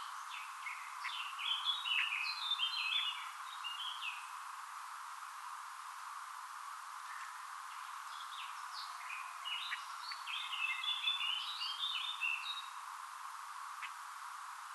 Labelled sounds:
Eurasian Blackcap (Sylvia atricapilla)
- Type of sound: song